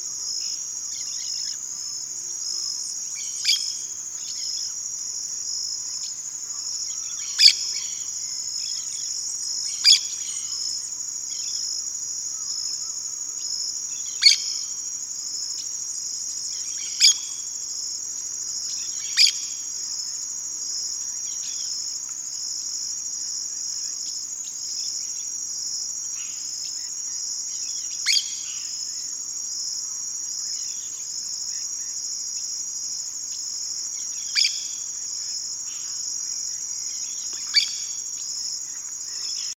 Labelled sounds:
Yellow-chevroned Parakeet (Brotogeris chiriri)
- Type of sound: call